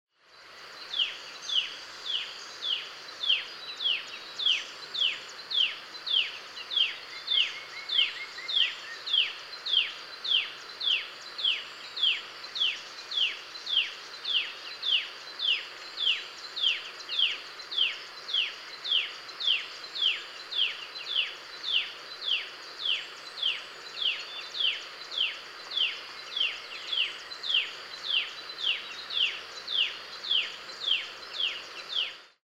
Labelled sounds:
Temminck's Babbler (Pellorneum pyrrogenys)
- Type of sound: song
- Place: Area around Rafflesia Centre, Crocker Range, Sabah, Borneo, Malaysia
- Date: 2017-02-02 06:30